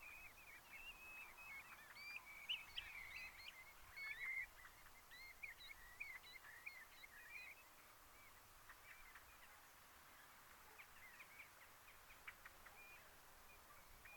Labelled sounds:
European Golden Plover (Pluvialis apricaria)
- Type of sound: flight call